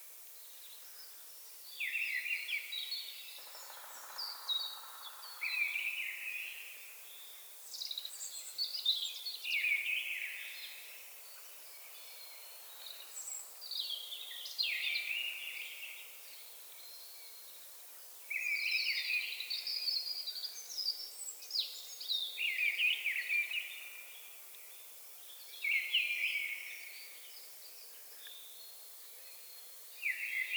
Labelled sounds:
Mistle Thrush (Turdus viscivorus)
- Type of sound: song